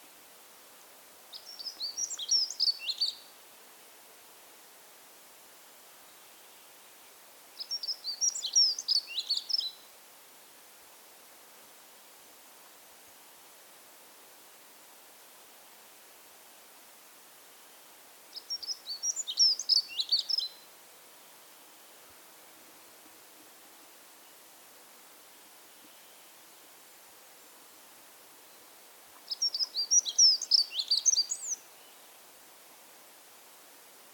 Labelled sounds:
Dunnock (Prunella modularis)
- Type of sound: song
- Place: Virkkula, Kuusamo, Finland
- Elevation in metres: 360
- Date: 2019-05-24 08:00